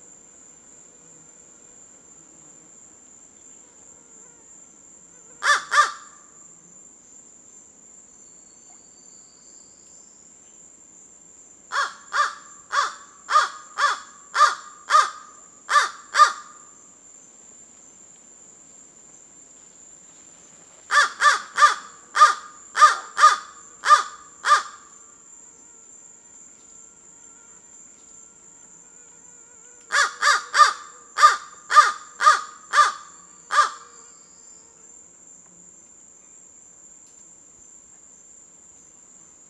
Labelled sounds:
American Crow (Corvus brachyrhynchos)